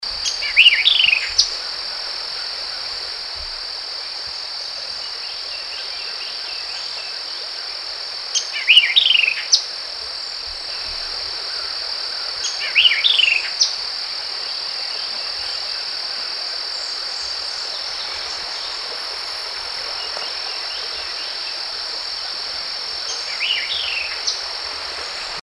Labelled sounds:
White-eyed Vireo (Vireo griseus)
- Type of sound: song
- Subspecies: griseus
- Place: Cades Cove, Great Smoky Mountains National Park, Tennessee, United States
- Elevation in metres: 600
- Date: 2012-06-20
- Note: singing from tree lined creek